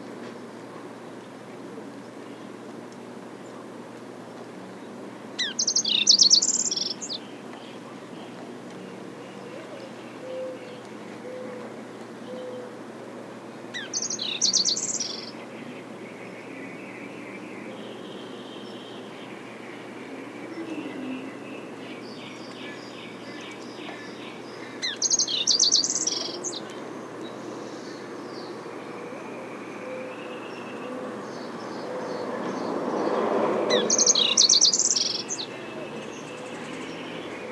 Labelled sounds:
Rufous-crowned Sparrow (Aimophila ruficeps)
- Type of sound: song